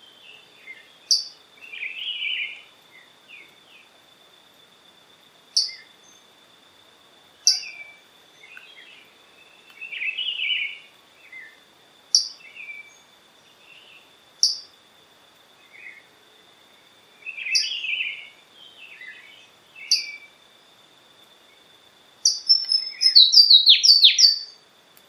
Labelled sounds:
Flavescent Warbler (Myiothlypis flaveola)